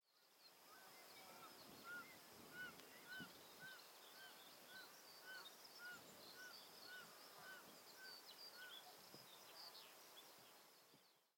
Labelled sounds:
Short-toed Snake Eagle (Circaetus gallicus)
- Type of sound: duet, flight call
- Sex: female, male
- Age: adult
- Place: Gondiães e Vilar de Cunhas (near Vilar de Cunhas), Cabeceiras de Basto, Braga, Portugal
- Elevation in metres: 1000
- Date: 2021-05-27 11:00